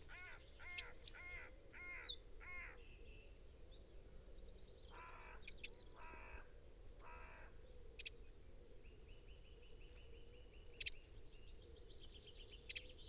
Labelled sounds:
Eurasian Wren (Troglodytes troglodytes)